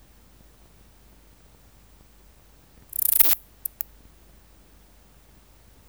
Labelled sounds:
Asturian Saddle Bush-cricket (Lluciapomaresius asturiensis)
- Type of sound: calling song
- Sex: male
- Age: adult
- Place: D. Vila Real, S. de Alvao, Mondim de Basto, Portugal
- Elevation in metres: 700
- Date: 1993-09-13
- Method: studio recording
- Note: Filename: uras9315_125.wav; light: position-detection lamp; tape no.: R93-3; freisitzend; Mikroentfernung 5 cm